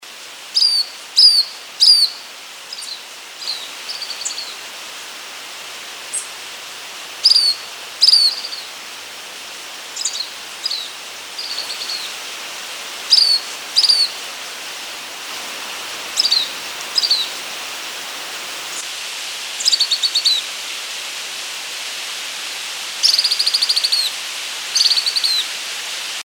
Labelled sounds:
Lemon-browed Flycatcher (Conopias cinchoneti)
- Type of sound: song
- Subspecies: cinchoneti
- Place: Old Loja-Zamora road, Zamora-Chinchipe, Ecuador
- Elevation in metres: 1350
- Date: 2003-01-28 12:00
- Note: Song from pair, after playback. Badly edited. If I can find the master disk I'll reload it and post a better one